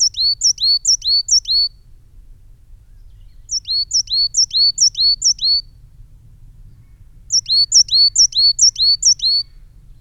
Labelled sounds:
Coal Tit (Periparus ater)
- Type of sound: song